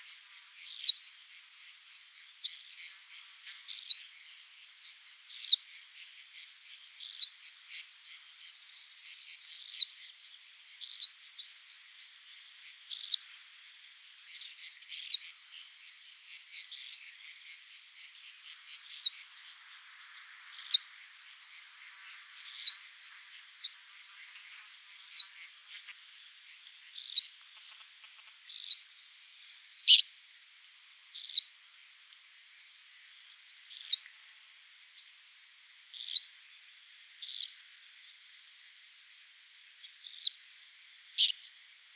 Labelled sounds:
Corn Bunting (Emberiza calandra)
- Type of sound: call
- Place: Guzargues, Hérault, Occitanie, France
- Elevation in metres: 140
- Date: 2017-06-27 20:00